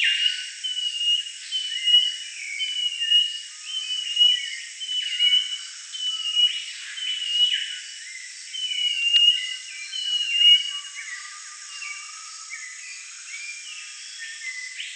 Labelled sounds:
Cinereous Mourner (Laniocera hypopyrra)
- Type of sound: song